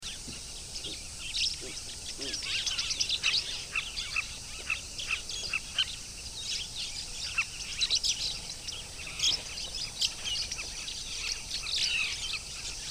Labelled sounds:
Lilian's Lovebird (Agapornis lilianae)
- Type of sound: call
- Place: South Luangwa National Park Kapamba, Zambia
- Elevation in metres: 520
- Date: 2006-10-25 06:30